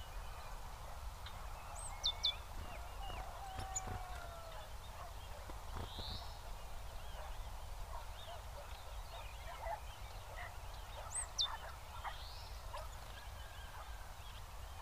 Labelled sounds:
Great Tit (Parus major)
- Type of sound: call